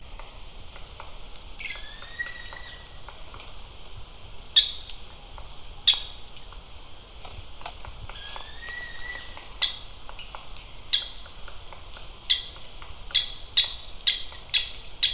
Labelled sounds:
White-eyed Tody-Tyrant (Hemitriccus zosterops)
- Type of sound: call
- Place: Tabajos tracks, Sao Gabriel da Cachoeira, Amazonas, Brazil
- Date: 2006-07-24 08:00
- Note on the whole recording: ID certainty 90%. (Archiv. tape 394 side A track 4 seq. A)